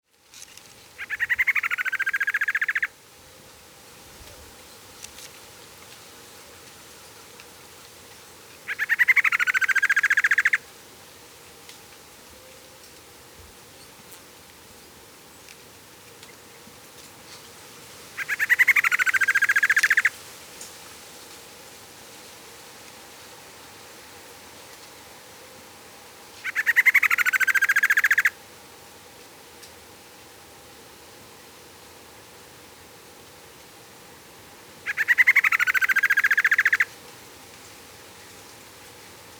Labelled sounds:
Pectoral Antwren (Herpsilochmus pectoralis)
- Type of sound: song
- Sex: male
- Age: adult
- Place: Jandaíra, Bahia, Brazil
- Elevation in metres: 10
- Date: 2021-01-19 06:30